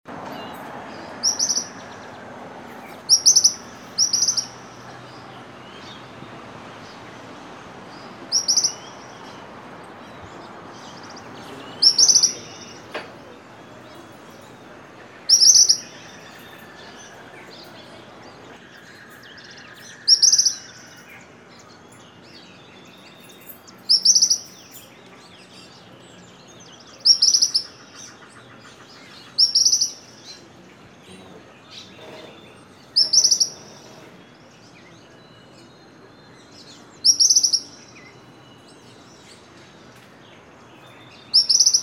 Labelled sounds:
Tropical Kingbird (Tyrannus melancholicus)
- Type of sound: call
- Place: Panama, Panama, Panama
- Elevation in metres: 80
- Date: 2013-02-20 10:00